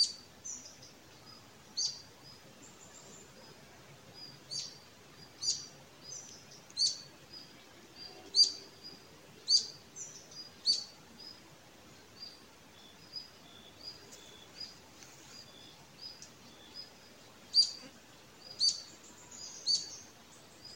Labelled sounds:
Collared Flycatcher (Ficedula albicollis)
- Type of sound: alarm call